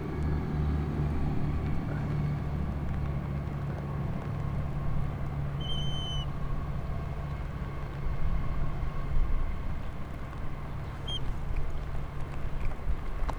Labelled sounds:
Magellanic Oystercatcher (Haematopus leucopodus)
- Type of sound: flight call
- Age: adult
- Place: Stanley, East Falkland, United Kingdom
- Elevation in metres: 0
- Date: 2020-11-24 10:00